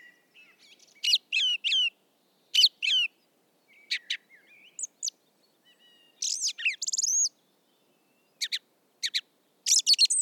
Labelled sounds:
Song Thrush (Turdus philomelos)
- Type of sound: song